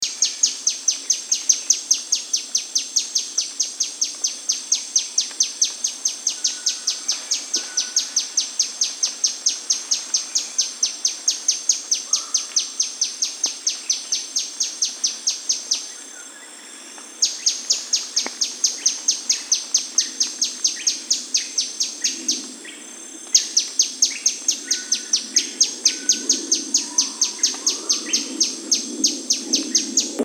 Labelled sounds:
Purple-naped Sunbird (Kurochkinegramma hypogrammicum)
- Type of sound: call
- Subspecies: nuchale
- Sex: male
- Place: Johor, Panti Forest Reserve, Bunker Trail, c.1km, Malaysia
- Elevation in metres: 30
- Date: 2012-12-01 08:10